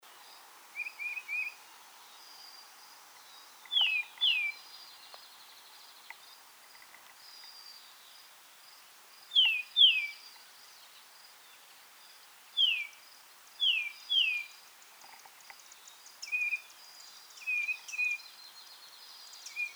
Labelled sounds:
Tufted Titmouse (Baeolophus bicolor)
- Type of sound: call
- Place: Clarkston Rd, Oakland County, Michigan, United States
- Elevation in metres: 300
- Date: 2016-06-19 08:00